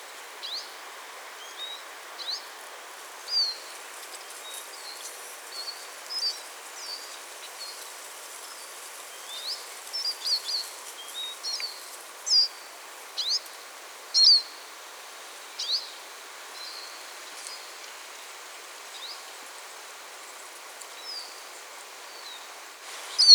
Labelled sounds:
Eurasian Siskin (Spinus spinus)
- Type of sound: call
- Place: Włodawa, włodawski, lubelskie, Poland
- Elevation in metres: 170
- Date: 2019-03-19 09:00